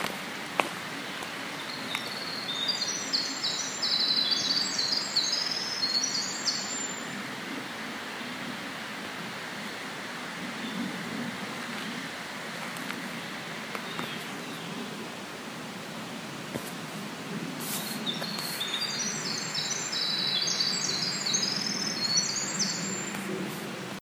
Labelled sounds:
Winter Wren (Troglodytes hiemalis)
- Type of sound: song
- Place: Connecticut (near Union), Windham County, Connecticut, United States
- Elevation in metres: 220
- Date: 2017-07-27 08:00
- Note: High in canopy in hemlock and deciduous forest by a medium-size stream bed. Cloudy morning with occasional very light rain. Recording not modified except to amplify